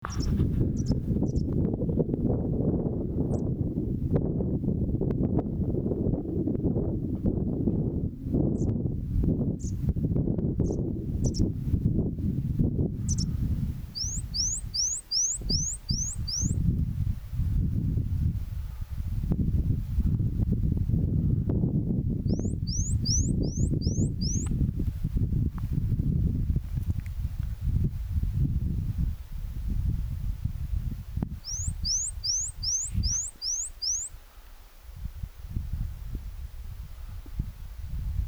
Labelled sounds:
Cape Penduline Tit (Anthoscopus minutus)
- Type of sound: call, contact call
- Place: Florisbad Quarternary Research Station, patch with karroid shrubs and thorn trees, Soutpan, Free State, South Africa
- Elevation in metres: 1300
- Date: 2022-05-10 12:00